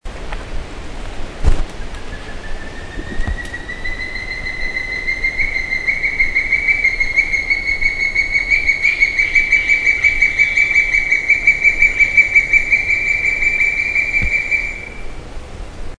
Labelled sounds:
Great Black Hawk (Buteogallus urubitinga)
- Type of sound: song?
- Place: Tucuruí dam, right bank of the lake, Brazil
- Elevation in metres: 70
- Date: 2007-10-04 07:00
- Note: not seen, on canopy